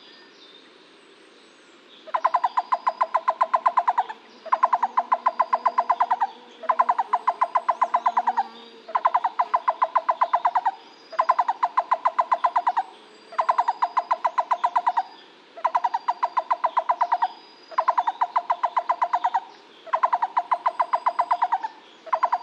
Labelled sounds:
Chinese Barbet (Psilopogon faber)
- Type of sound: song